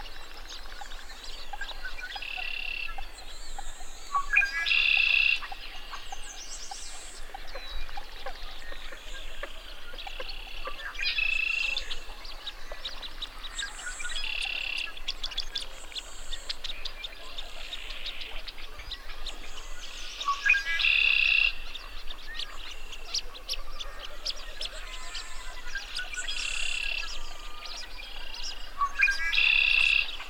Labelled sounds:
Blåvingeand (Anas discors)
- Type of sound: call